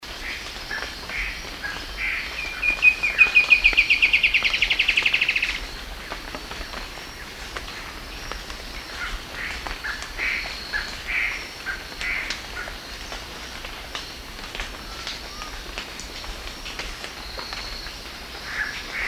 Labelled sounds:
Pygmy Antwren (Myrmotherula brachyura)
- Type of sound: song
- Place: Cristalino Jungle Lodge, MT, Brazil
- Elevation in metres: 260
- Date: 2000-09-14 06:30
- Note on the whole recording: terra firme forest - natural song by two birds in vines 7-8m above mic